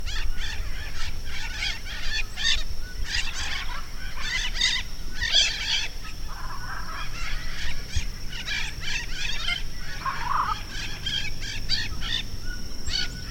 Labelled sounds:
Red-shouldered Macaw (Diopsittaca nobilis)
- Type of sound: flight call
- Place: Itaúba, Mato Grosso, Brazil
- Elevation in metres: 340
- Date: 2021-10-13 06:00